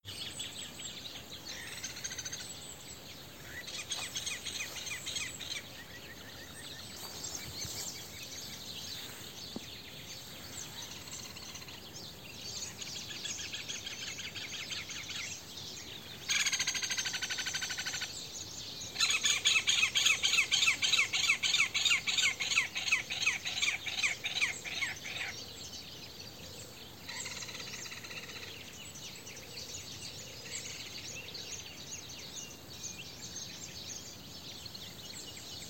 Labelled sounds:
Great Spotted Cuckoo (Clamator glandarius)
- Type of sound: call, flight call
- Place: Cuenca Alta del Manzanares (near Soto del Real), Madrid, Comunidad de Madrid, Spain
- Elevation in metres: 950
- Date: 2020-05-29 9:08